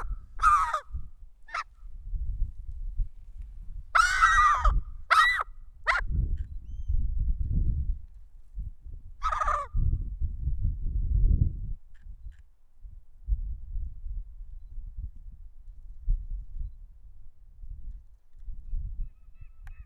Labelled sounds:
Brown Skua (Stercorarius antarcticus)